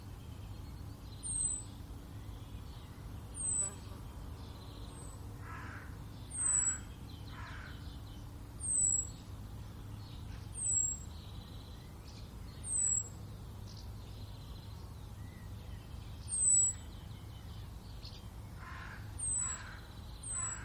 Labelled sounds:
Common Blackbird (Turdus merula)
- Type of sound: call
- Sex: male
- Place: Region Hannover (near Uetze), Niedersachsen, Germany
- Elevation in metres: 60
- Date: 2021-06-17 07:36
- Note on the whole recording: Tascam DR-05X – Unattended NocMiG recording - not modified